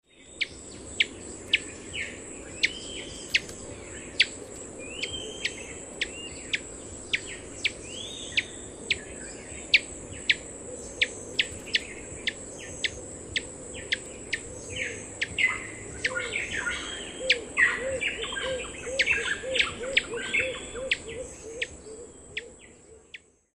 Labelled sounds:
Samoan Whistler (Pachycephala flavifrons)
- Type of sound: begging call
- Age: juvenile
- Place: Upolu, Vailima, Villa Vailima, Western Samoa
- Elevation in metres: 190
- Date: 2012-07-13 14:00
- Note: Same individual as XC 110485. Juvenile Samoan Whistler uttering constant contact/begging call. No change in intensity or sound was noted when the bird was fed by parent in between, on those occasions the only change was that the bird fluttered with its wings. -used:no